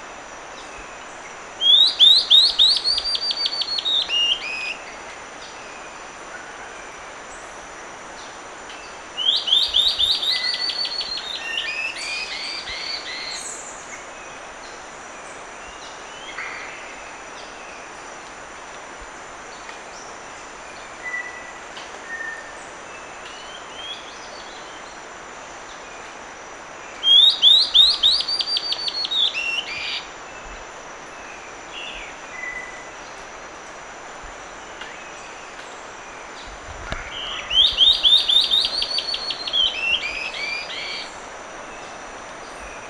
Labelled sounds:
Bicolored Antbird (Gymnopithys bicolor)
- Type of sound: song